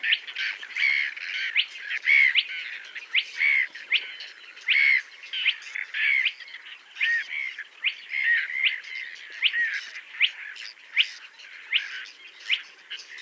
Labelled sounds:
Spotted Crake (Porzana porzana)
- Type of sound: song
- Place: Saint-Joachim, Loire-Atlantique, Pays de la Loire, France
- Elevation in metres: 0
- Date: 2019-06-09 01:00